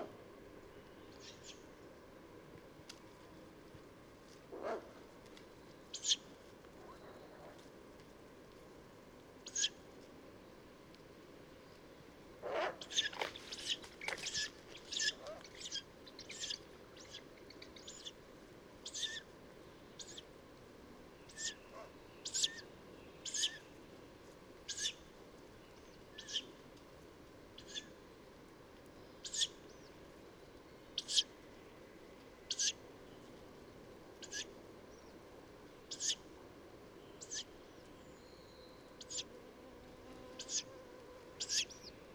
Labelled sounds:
Ural Owl (Strix uralensis)